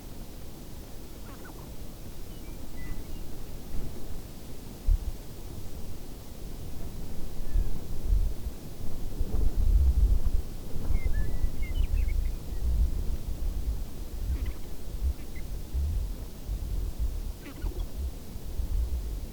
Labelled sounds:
Sharp-tailed Grouse (Tympanuchus phasianellus)